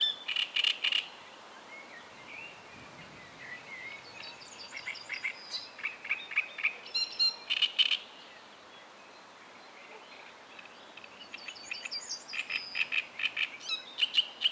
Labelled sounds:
Great Reed Warbler (Acrocephalus arundinaceus)
- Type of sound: song
- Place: Park Wschodni, Wrocław, Województwo dolnośląskie, Poland
- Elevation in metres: 120
- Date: 2018-05-03 18:30
- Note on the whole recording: Singing in a reedbed on the shore of a river. High-pass filter applied to remove wind noises